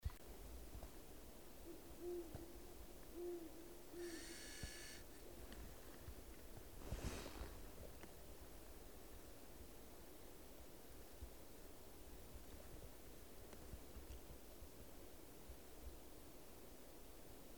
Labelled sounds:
Great Horned Owl (Bubo virginianus)
- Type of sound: song
- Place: La Corona Arriba, Sierra San Pedro Martir, Baja California, Mexico
- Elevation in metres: 2400
- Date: 2001-06-15